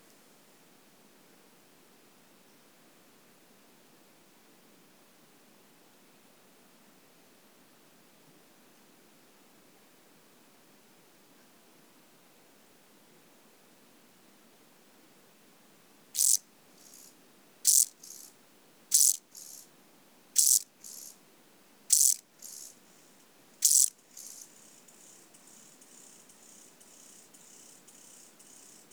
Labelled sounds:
Field Grasshopper (Chorthippus brunneus)
- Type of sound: calling song